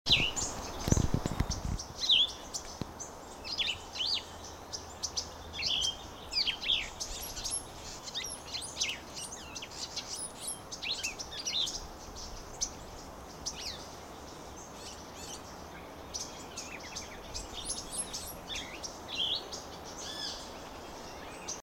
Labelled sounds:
Cassin's Vireo (Vireo cassinii)
- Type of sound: song
- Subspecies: cassinii
- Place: Guadalajara, Guadalajara, Jalisco, Mexico
- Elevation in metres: 1600
- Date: 2015-10-22 13:00